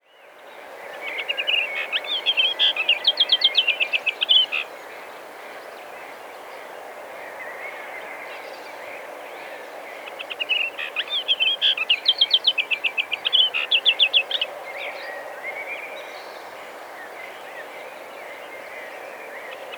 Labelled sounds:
Booted Warbler (Iduna caligata)
- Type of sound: song
- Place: Vuosaari, Helsinki, Uusimaa, Finland
- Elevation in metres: 20
- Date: 2020-06-15 02:35